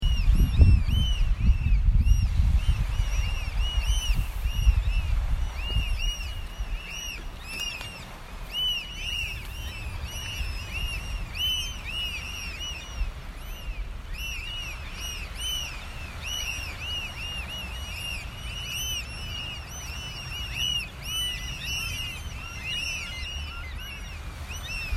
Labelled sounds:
Black Oystercatcher (Haematopus bachmani)
- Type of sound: call
- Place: West Beach, Deception Pass State Park, Island County, Washington, United States
- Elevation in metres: 0
- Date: 2019-10-03 12:39
- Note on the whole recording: Recording not modified (except for conversion to mp3 format). Flock of 60+ Black Oystercatchers on a large rock offshore at West Beach, a known high tide roost site